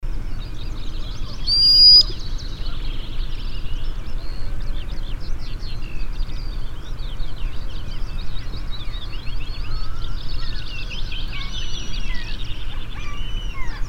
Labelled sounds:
Common Sandpiper (Actitis hypoleucos)
- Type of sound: call, song
- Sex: female, male
- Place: Dervaig, Argyll and Bute, Scotland, United Kingdom
- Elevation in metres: 0
- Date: 2009-04-26 09:00